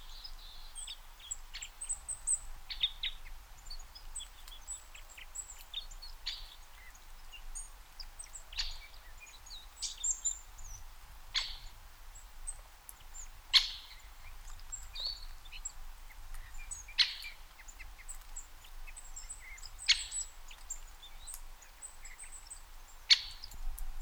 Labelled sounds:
Red Crossbill (Loxia curvirostra)